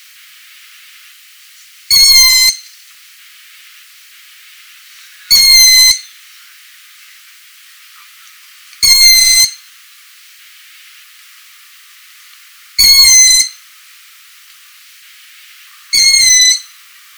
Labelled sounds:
Long-eared Owl (Asio otus)
- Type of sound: begging call